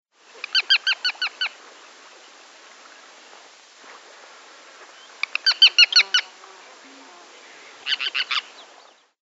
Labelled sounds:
Snowy-crowned Tern (Sterna trudeaui)
- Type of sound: call
- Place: Buenos Aires, Argentina
- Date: 1985-01-27
- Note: juvenil From Bird Sounds of Southern South America by Lopez-Lanus (2008)